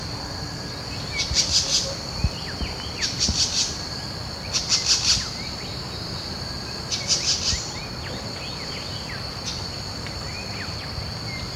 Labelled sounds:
Slaty Monarch (Mayrornis lessoni)
- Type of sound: call
- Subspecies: lessoni
- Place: near Colo-I-Suva, Viti Levu, Fiji